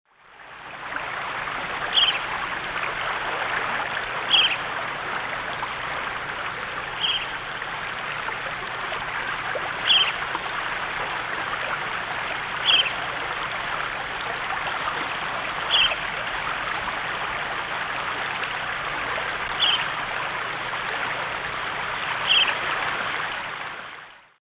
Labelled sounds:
Boat-billed Flycatcher (Megarynchus pitangua)
- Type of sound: dawn song
- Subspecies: pitangua
- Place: Sucumbíos: Limoncocha, Ecuador
- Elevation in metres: 255